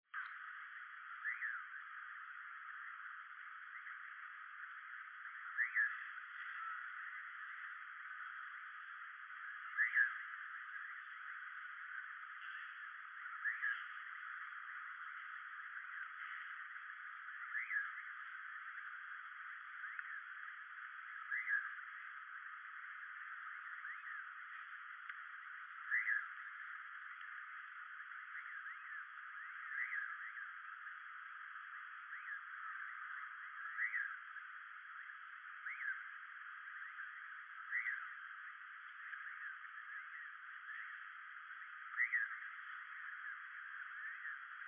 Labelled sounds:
Pauraque (Nyctidromus albicollis)
- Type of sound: song
- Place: Parque Nacional del Arroz (La Guaira)Estación Ferrocarril Caldas Viejo, Alvarado, Tolima, Colombia
- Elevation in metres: 400
- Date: 2020-01-09 20:23